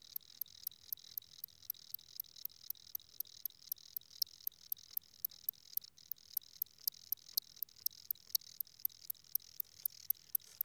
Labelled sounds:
Field Cricket (Gryllus campestris)
- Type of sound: courtship song